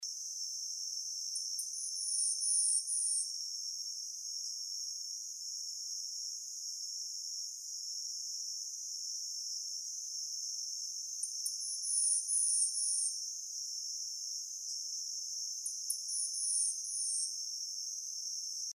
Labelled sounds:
Pectoral Sparrow (Arremon taciturnus)
- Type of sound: song
- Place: Bosque Camino Chagra II / Comunidad Guacamayo - Araracuara / Solano, Caqueta, Colombia
- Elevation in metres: 130
- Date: 2022-02-19 07:30